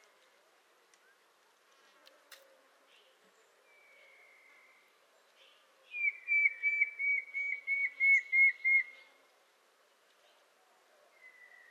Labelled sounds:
Montezuma Quail (Cyrtonyx montezumae)